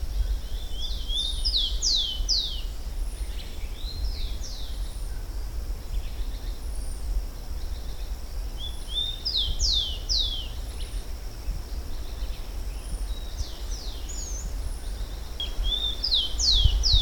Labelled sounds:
Rufous-collared Sparrow (Zonotrichia capensis)
- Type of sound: call
- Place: Campo Alegre SC, Brazil
- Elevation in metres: 860
- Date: 2020-01-18 11:00